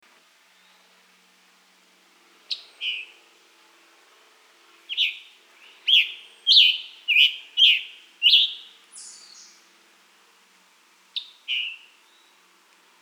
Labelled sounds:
Scarlet Tanager (Piranga olivacea)
- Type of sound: call, song, whisper song
- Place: Campton Forest Preserve, Kane County, Illinois, United States
- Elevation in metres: 260
- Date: 2018-06-23 06:33